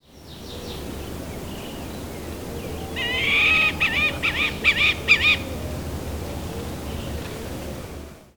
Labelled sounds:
White-tailed Hawk (Geranoaetus albicaudatus)
- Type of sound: song
- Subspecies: albicaudatus
- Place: Serra dos Cocais, Valinhos, São Paulo, Brazil
- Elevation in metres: 800
- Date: 2020-09-30 06:30